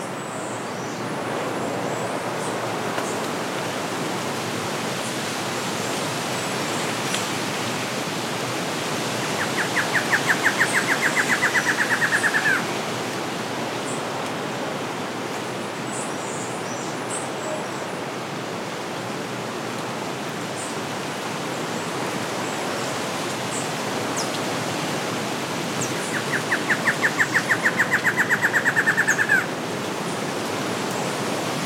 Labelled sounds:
Barred Antshrike (Thamnophilus doliatus)